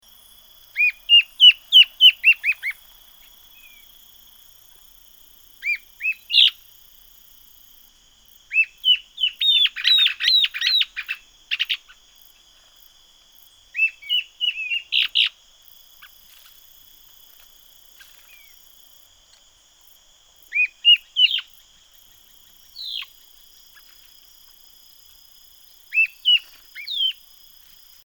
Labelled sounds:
Parker's Antbird (Cercomacroides parkeri)
- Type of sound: call, song
- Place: RNA Arrierito Antioqueño, Anorí, Antioquia, Colombia
- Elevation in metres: 1700
- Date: 2011-06-17 15:00
- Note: response to playback; song and call from a pair of birds